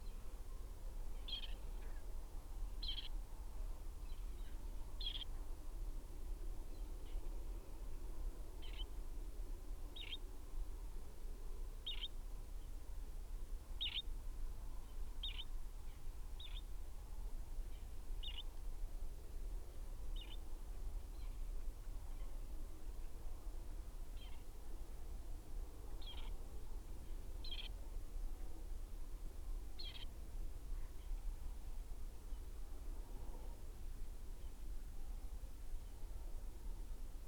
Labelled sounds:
Grey Partridge (Perdix perdix)